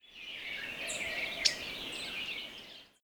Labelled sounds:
Mauritius Fody (Foudia rubra)
- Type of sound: call
- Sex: male
- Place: Alexandra Falls, Black River Gorges National Park, Savanne District, Mauritius
- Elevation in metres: 650
- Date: 2017-10-03 09:15